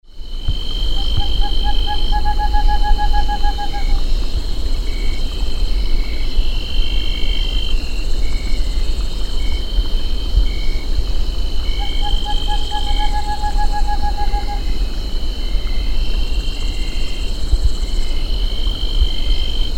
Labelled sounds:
Rufescent Screech Owl (Megascops ingens)
- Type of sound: song
- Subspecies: ingens
- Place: Above Cirialo, Cusco, Peru
- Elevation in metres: 1650
- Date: 2009-03-31 19:20